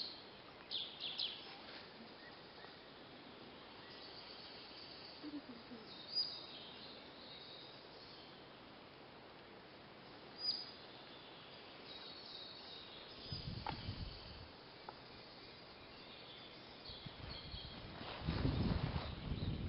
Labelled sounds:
Collared Flycatcher (Ficedula albicollis)
- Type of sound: song